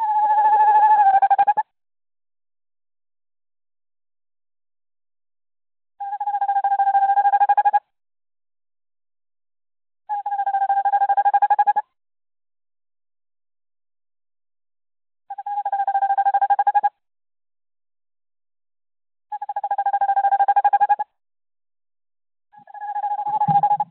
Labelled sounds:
Tawny Owl (Strix aluco)
- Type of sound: call